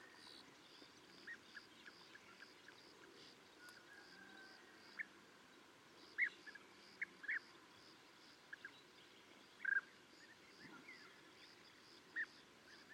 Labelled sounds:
European Bee-eater (Merops apiaster)